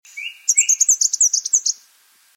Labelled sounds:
Fairy Flycatcher (Stenostira scita)
- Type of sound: call
- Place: Skitterykloof, South Africa
- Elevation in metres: 800
- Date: 2010-05-31 13:14